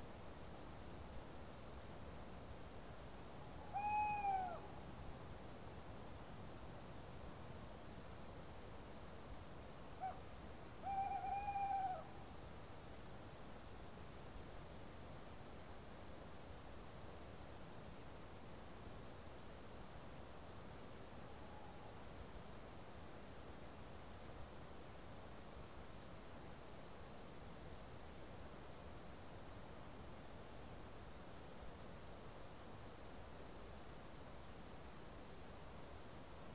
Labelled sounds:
Tawny Owl (Strix aluco)
- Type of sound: song